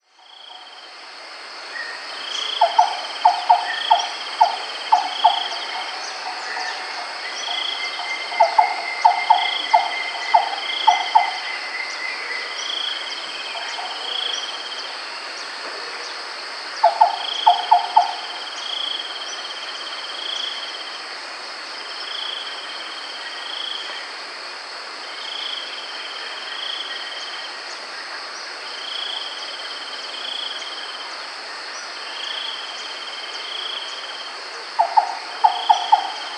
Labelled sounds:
Red-throated Barbet (Psilopogon mystacophanos)
- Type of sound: song
- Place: HQ & Campground, Krung Ching Waterfall Station, Khao Luang National Park, Thailand
- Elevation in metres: 170
- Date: 2014-05-19 06:30
- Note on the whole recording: One of a pair hollowing out a nest just above my tent. Whether the bird in the background was this ones mate is uncertain; this may have assisted in determining the nature of the vocalisation. An unknown species begins to call at 1:18